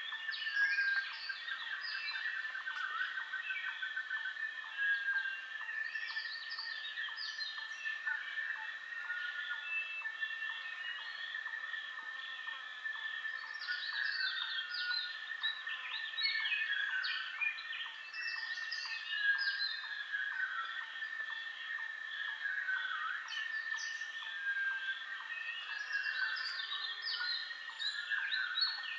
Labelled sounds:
Brown Illadopsis (Illadopsis fulvescens)
- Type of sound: song